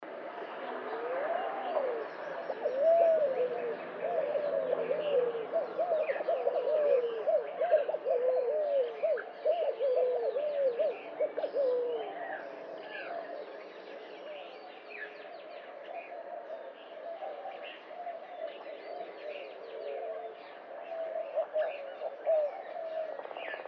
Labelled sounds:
Red-billed Pigeon (Patagioenas flavirostris)
- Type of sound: call, song
- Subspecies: restricta
- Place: Los Hornos, Cajeme, Sonora, Mexico
- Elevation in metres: 40
- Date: 2018-07-18 06:46
- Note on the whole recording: at least two, probably three birds inside the canopy of one cottonwood, cont. (some of same birds at 0639 recording XC447727); some interesting periods of overlapping songs from 6:30 to 8 minutes; tough acoustical environment, so much filtering